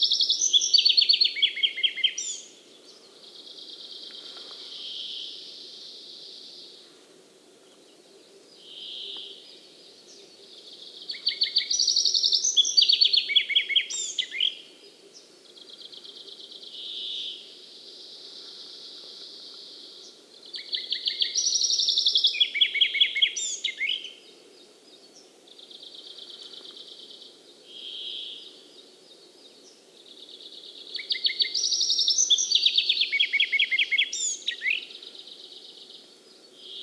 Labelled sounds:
Taiga Flycatcher (Ficedula albicilla)
- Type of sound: song